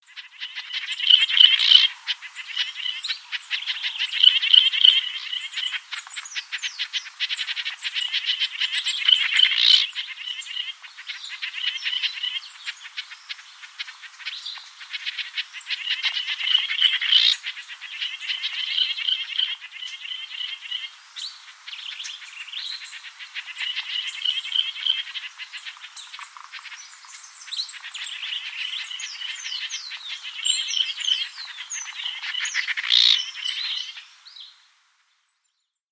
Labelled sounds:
Cape Batis (Batis capensis)
- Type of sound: call, song
- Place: Shaw Park, Bathurst District, Eastern Cape, South Africa
- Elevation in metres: 70
- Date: 2017-05-18 09:37
- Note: Birds fanning tails and flitting about in trees in riverine forest